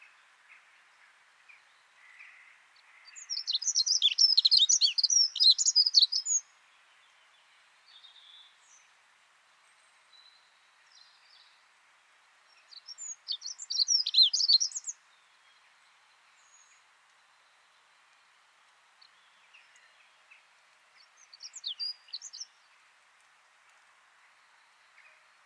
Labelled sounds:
Dunnock (Prunella modularis)
- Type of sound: song
- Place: Saint-Pavace, Sarthe, Pays de la Loire, France
- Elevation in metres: 50
- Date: 2023-05-09 21:00